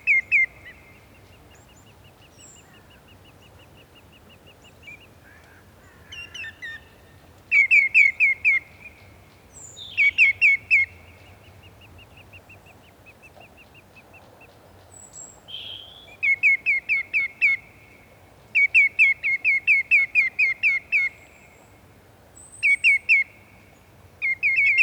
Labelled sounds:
Common Greenshank (Tringa nebularia)
- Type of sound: call